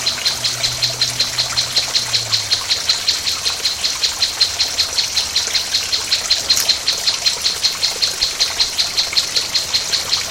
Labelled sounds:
Mouse-colored Tapaculo (Scytalopus speluncae)
- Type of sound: song